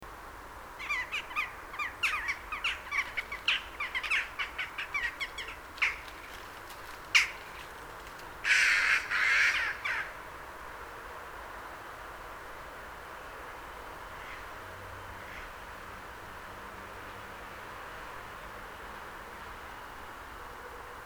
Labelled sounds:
Western Jackdaw (Coloeus monedula)
- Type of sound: call, flight call
- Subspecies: spermologus
- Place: Warszawa (near Warsaw), Warszawa, Masovian Voivodeship, Poland
- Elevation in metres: 90
- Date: 2013-02-16 14:00
- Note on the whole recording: Fighting pairs for the mate and nest hole, one bird was C.m. monedula